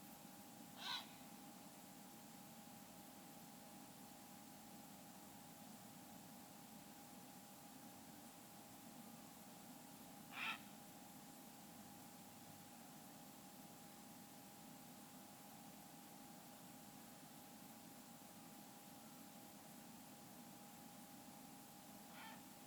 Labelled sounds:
Purple Heron (Ardea purpurea)
- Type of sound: nocturnal flight call